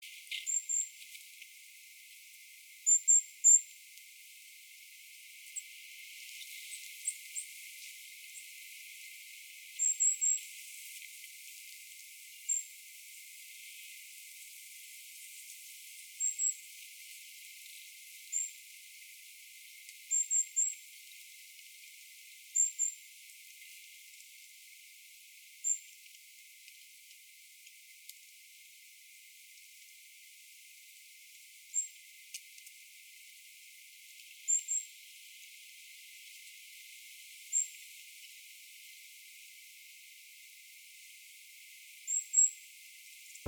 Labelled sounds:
Goldcrest (Regulus regulus)
- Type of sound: call
- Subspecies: regulus
- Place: Cheboksary, gorod Cheboksary, Республика Чувашская - Чувашия, Russian Federation
- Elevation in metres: 190
- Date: 2014-12-10 10:30